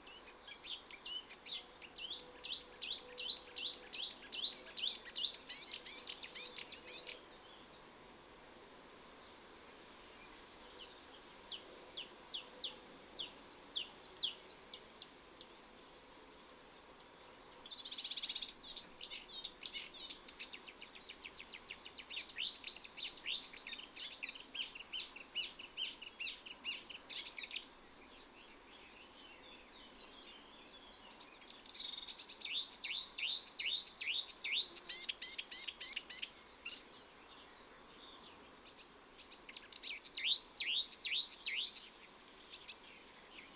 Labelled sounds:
Marsh Warbler (Acrocephalus palustris)
- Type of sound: song